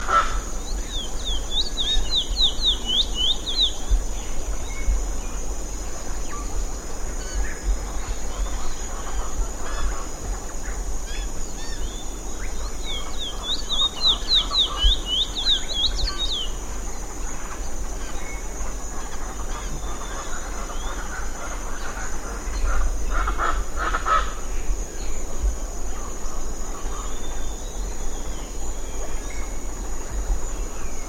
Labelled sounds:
Chestnut-bellied Seed Finch (Sporophila angolensis)
- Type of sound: song
- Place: Amazonia Lodge, Alto Madre de Dios, Peru
- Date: 2004-12-03 17:15
- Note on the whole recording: no playback. Distance to observer: 10 m. Perch height: 20 m. Tape counter: 424